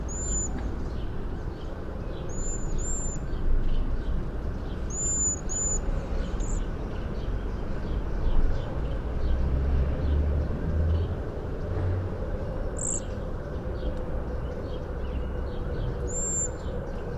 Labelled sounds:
Cedar Waxwing (Bombycilla cedrorum)
- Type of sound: call
- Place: Mx, Distrito Federal, Lomas de Bezares, Calle Colina, Mexico
- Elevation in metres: 2400
- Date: 2016-03-01 16:30
- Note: wildtronics, a small group perched